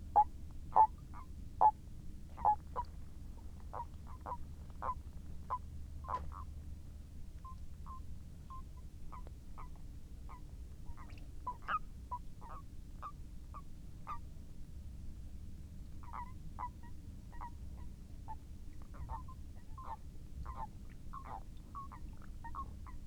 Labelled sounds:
Common Toad (Bufo bufo)
- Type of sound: advertisement call